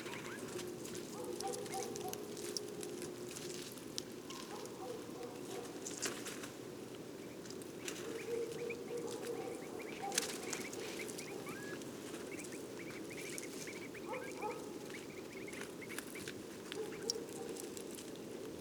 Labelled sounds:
Pine Grosbeak (Pinicola enucleator)
- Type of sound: contact call